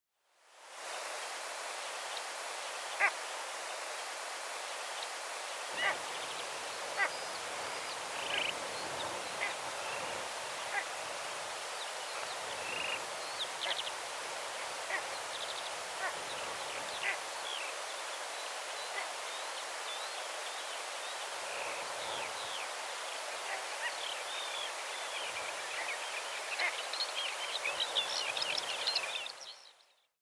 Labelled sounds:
Steppe Eagle (Aquila nipalensis)
- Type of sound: Advertising call
- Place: Korgalzhyn region, Akmola, Kazakhstan
- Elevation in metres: 300
- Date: 2013-05-15 11:30
- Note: Calls during display flight